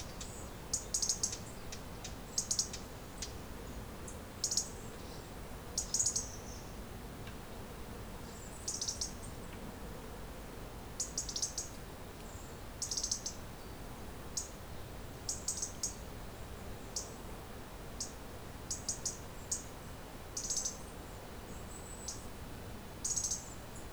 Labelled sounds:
European Robin (Erithacus rubecula)
- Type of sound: call